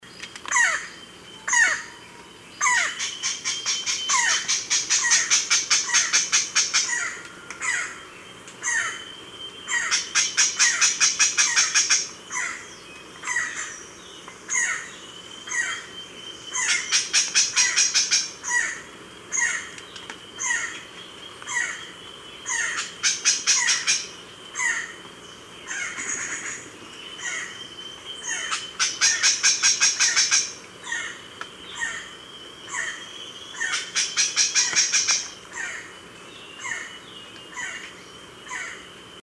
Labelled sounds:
Lineated Foliage-gleaner (Syndactyla subalaris)
- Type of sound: song
- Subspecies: mentalis
- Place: Napo: Cord. de los Guacamayos (1700-1800 m), Ecuador
- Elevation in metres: 1700
- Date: 1992-10-10 08:16